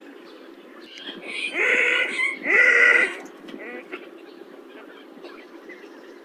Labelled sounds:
Red-necked Grebe (Podiceps grisegena)
- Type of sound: song
- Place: Comuna Maliuc, Județul Tulcea, Romania
- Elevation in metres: 0
- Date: 2014-06-26 13:00
- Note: One bird is hidden in a large reed bed